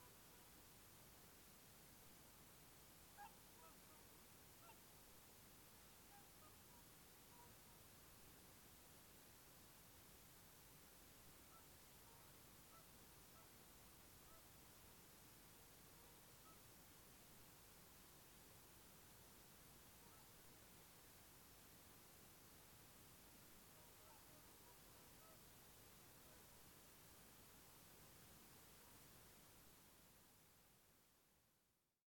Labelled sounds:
Whooper Swan (Cygnus cygnus)
- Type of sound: nocturnal flight call